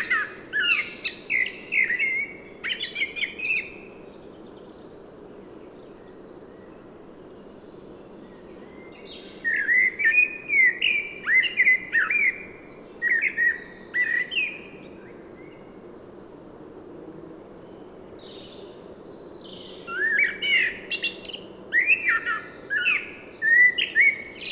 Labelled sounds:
Common Blackbird (Turdus merula)
- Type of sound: song